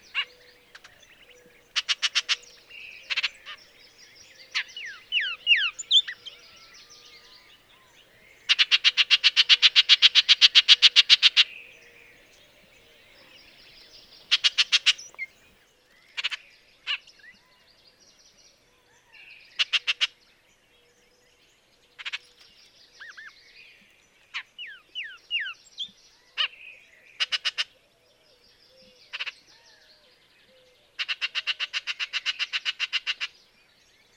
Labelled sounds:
Bullock's Oriole (Icterus bullockii)